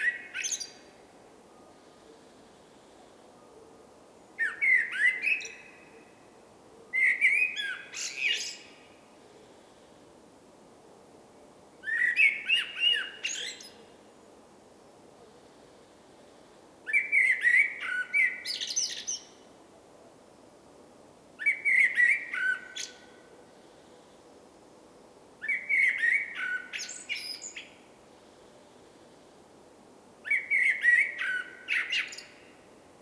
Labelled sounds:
Common Blackbird (Turdus merula)
- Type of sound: song